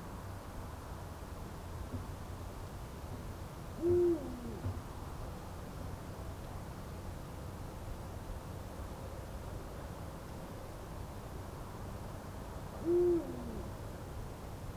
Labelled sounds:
Eurasian Eagle-Owl (Bubo bubo)
- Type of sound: song